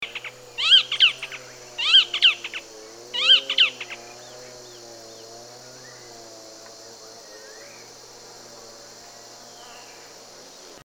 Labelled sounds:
Ultramarine Kingfisher (Todiramphus leucopygius)
- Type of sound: call
- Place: Mt Austen, Guadalcanal, Solomon Islands
- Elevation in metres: 300
- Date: 2015-09-20 10:04